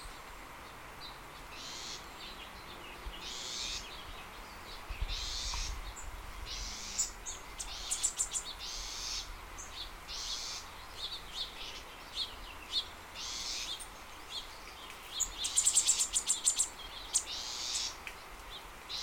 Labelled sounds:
American Yellow Warbler (Setophaga aestiva)
- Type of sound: call